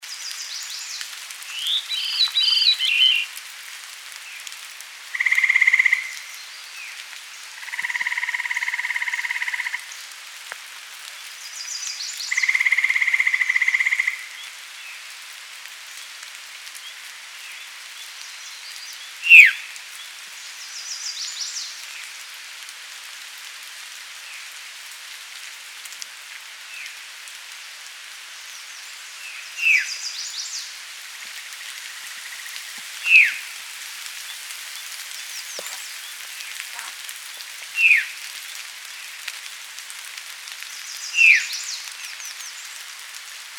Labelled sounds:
Veery (Catharus fuscescens)
- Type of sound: song
- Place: Crigger Rd at Flatbrook, Stokes State Forest, Sussex Co., NJ, United States
- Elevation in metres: 250
- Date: 2012-05-15 13:20
- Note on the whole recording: Natural song from a bird perched about 2m up in birch at edge of mixed deciduous-hemlock forest by beaver swamp on Flat Brook. After singing, it flew into hemlocks and started calling. Light rain